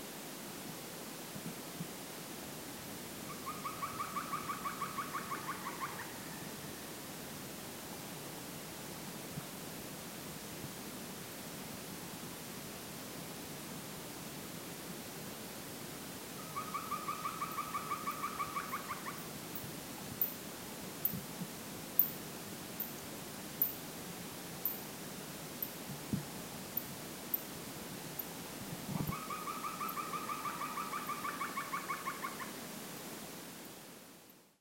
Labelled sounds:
Pacific Pygmy Owl (Glaucidium peruanum)
- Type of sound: song